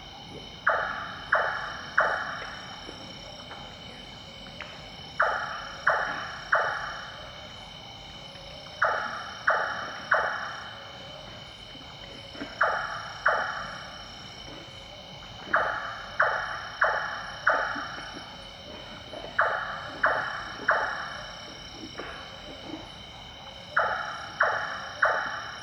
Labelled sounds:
Large-tailed Nightjar (Caprimulgus macrurus)
- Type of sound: song